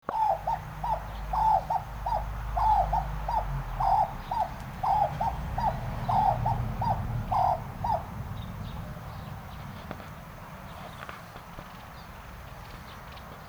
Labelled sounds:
Ring-necked Dove (Streptopelia capicola)
- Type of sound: call
- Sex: male
- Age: adult
- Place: Fleurdal, Bloemfontein, Free State, South Africa
- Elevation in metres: 1400
- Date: 2020-04-21 18:00